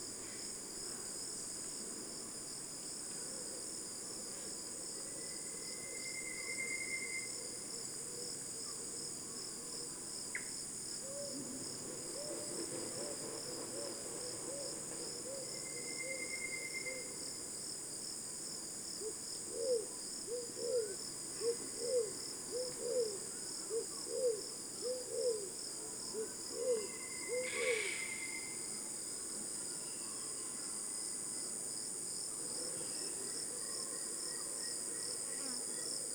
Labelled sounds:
Claret-breasted Fruit Dove (Ptilinopus viridis)
- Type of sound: song